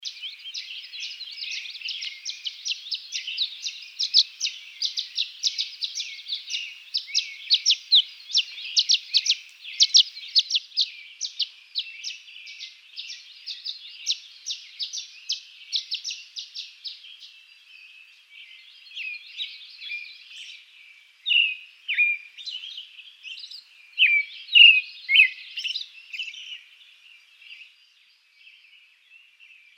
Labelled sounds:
Violet-green Swallow (Tachycineta thalassina)
- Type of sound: flight call
- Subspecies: thalassina
- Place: Heliograph Peak, Pinaleno Mtns, Graham County, Arizona, United States
- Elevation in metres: 2700
- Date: 2015-06-04 04:51
- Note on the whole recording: flight dawn 'song' zig-zagging through the gaps between the trees just below crown height, at least two birds calling near a probably nest colony tree; swallows were flying and vocalizing, much earlier, by 4 a.m.; loud Robin a problem for 40 seconds early on; 1st in a series of three recordings of these birds